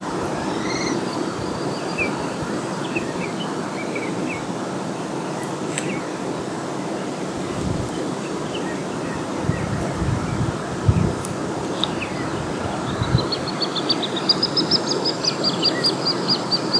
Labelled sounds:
Rock Kestrel (Falco rupicolus)
- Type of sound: call
- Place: Hoedspruit, Mopani, Limpopo, South Africa
- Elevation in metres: 1200
- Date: 2014-08-27 07:15